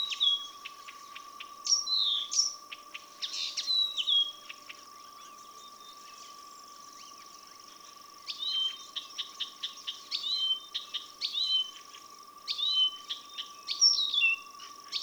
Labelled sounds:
Blyth's Reed Warbler (Acrocephalus dumetorum)